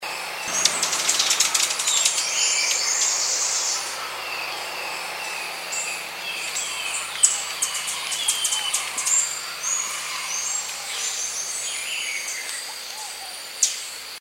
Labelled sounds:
Fulvous-headed Tanager (Thlypopsis fulviceps)
- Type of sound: call
- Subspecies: meridensis
- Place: Parque Nacional Yacambú, Lara, Venezuela
- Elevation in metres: 1450
- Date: 2006-08-05 14:45
- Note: Vocalizations from a pair moving with a mixed flock